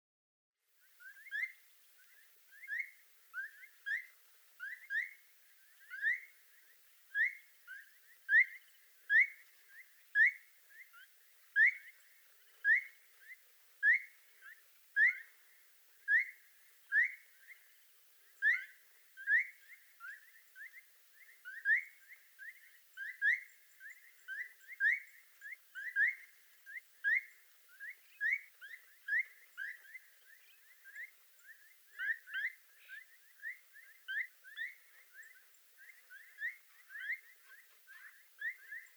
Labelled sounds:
Phainopepla (Phainopepla nitens)
- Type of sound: call
- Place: Clark's Dry Lake, Borrego Springs, San Diego County, California, United States
- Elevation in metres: 180
- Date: 2013-02-27 08:33
- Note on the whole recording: dozens of Phainopeplas live in Mesquite grove, many are calling